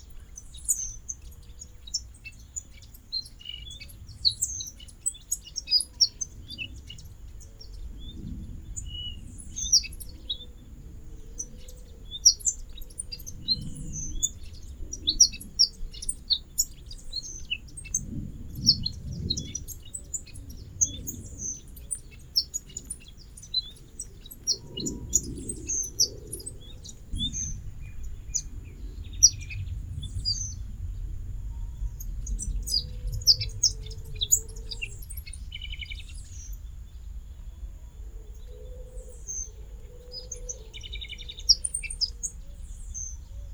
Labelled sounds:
White-vented Euphonia (Euphonia minuta)
- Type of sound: song